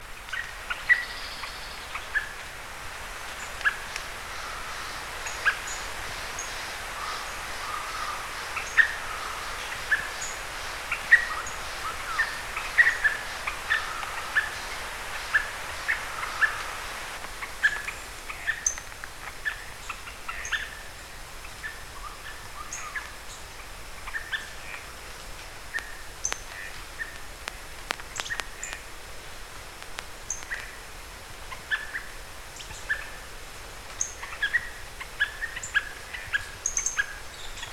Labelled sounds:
Shear-tailed Grey Tyrant (Muscipipra vetula)